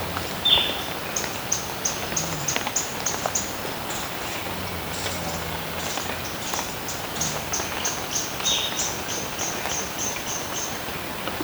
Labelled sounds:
Ochre-breasted Foliage-gleaner (Anabacerthia lichtensteini)
- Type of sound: song
- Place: PE Intervales, Ribeirao Grande-SP, São Paulo, Brazil
- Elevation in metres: 950
- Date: 2023-03-12 08:10